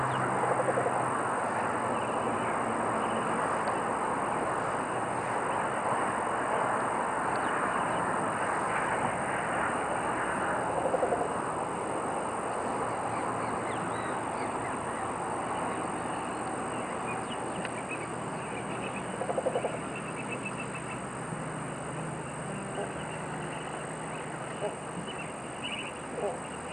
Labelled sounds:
Stripe-backed Bittern (Ixobrychus involucris)
- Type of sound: song
- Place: Garopaba, Santa Catarina, Brazil
- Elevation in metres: 10
- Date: 2012-10-13 10:07